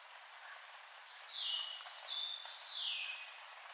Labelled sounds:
Spot-throat (Modulatrix stictigula)
- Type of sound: song
- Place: Dibililo camp, Mafwemiro forest, Mpwapwa, Dodoma Region, Tanzania
- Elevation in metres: 1972
- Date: 2019-06-24 06:39